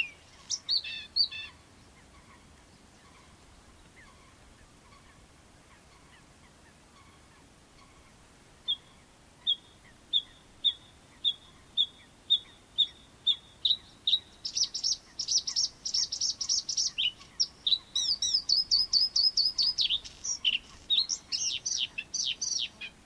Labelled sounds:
Bluethroat (Luscinia svecica)
- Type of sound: song